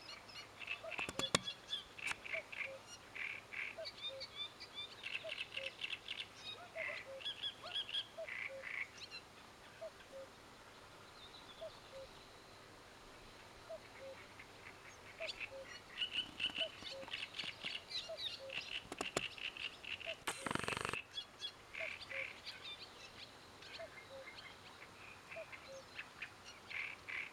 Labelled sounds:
Great Reed Warbler (Acrocephalus arundinaceus)
- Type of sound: song